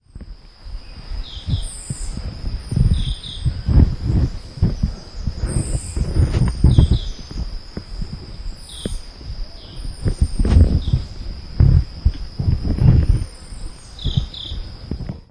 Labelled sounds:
Little Pied Flycatcher (Ficedula westermanni)
- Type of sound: call
- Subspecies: westermanni
- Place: Mount Apo, Davao City, Davao del Sur, Davao Region, Philippines
- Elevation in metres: 1500
- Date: 2014-03-03 16:00